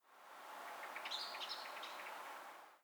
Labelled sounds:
Common Blackbird (Turdus merula)
- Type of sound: alarm call, call, flight call
- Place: Monument A Georges Brugmann (near Jette), Bruxelles, Belgium
- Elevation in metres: 40
- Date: 2018-10-04 06:00